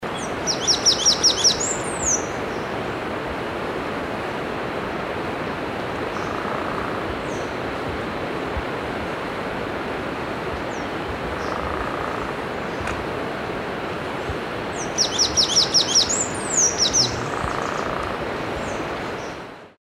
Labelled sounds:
Sayaca Tanager (Thraupis sayaca)
- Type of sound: song
- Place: Jujuy: PN Calilegua, monolith, Argentina
- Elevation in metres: 1700
- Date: 2000-01-26 07:25
- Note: Tape ref. B 315-321